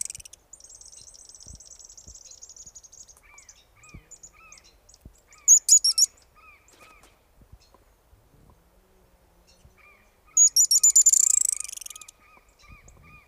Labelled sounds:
Striolated Tit-Spinetail (Leptasthenura striolata)
- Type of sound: song